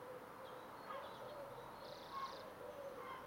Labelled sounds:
Lesser Redpoll (Acanthis cabaret)
- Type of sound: flight call
- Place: Dunkerque, Nord, Hauts-de-France, France
- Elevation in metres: 10
- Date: 2020-04-11 08:08